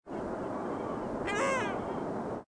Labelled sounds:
Yellow-legged Gull (Larus michahellis)
- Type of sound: call
- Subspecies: atlantis
- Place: Montaña Clara, Lanzarote, Las Palmas, Canary Islands, Spain
- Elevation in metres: 200
- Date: 2020-01-30 07:00